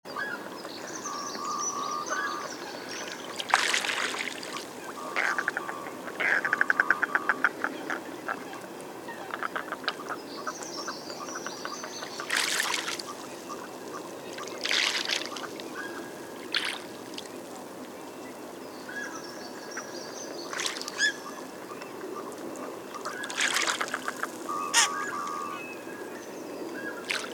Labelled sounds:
Common Merganser (Mergus merganser)
- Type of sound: call
- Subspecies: merganser
- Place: Huizerpier, Huizen, Netherlands
- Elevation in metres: 0
- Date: 2009-01-08 8:00
- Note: Displaying flock of males and females